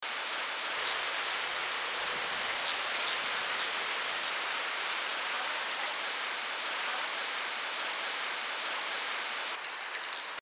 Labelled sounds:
Scarlet-headed Flowerpecker (Dicaeum trochileum)
- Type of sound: call
- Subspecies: trochileum
- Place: Gerokgak, Kabupaten Buleleng, Bali, Indonesia
- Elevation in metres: 20
- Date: 2017-08-23 15:37